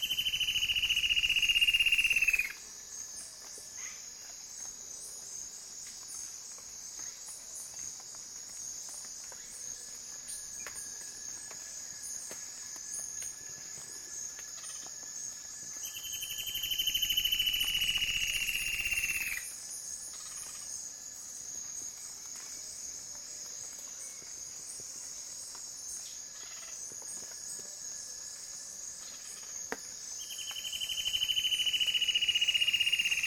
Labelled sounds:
White-browed Antbird (Myrmoborus leucophrys)
- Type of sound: song